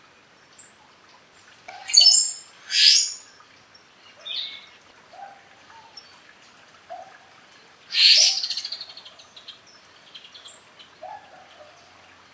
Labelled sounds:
Screaming Cowbird (Molothrus rufoaxillaris)
- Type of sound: call, song
- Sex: female, male
- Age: adult
- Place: Reserva do Setor Sítio de Recreio Caraíbas-Goiânia, Goiás, Brazil
- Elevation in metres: 750
- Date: 2021-11-17 8:23